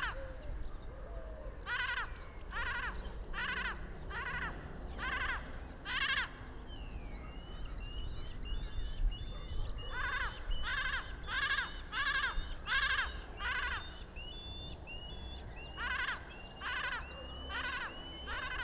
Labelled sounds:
Yellow-headed Amazon (Amazona oratrix)
- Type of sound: call